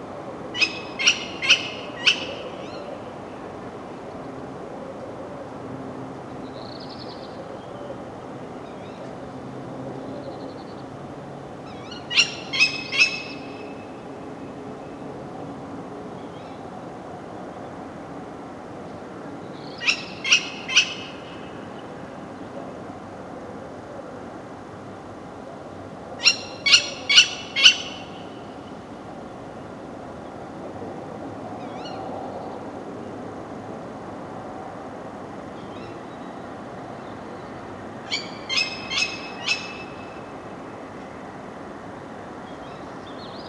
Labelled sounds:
Tawny Owl (Strix aluco)
- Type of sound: call